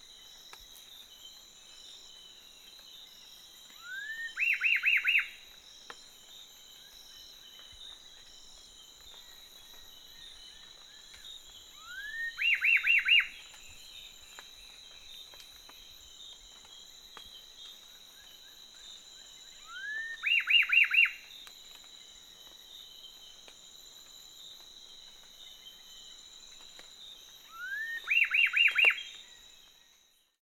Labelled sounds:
Moustached Wren (Pheugopedius genibarbis)
- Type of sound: song